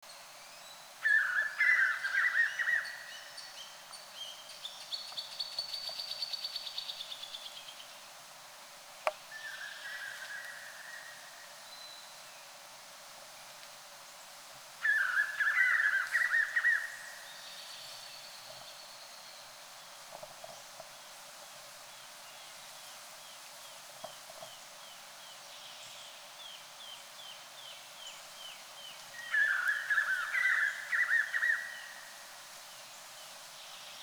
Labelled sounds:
Caatinga Puffbird (Nystalus maculatus)
- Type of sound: song
- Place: Taquara - Belmonte, Bahia, Brazil
- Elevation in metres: 220
- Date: 2018-08-07 06:00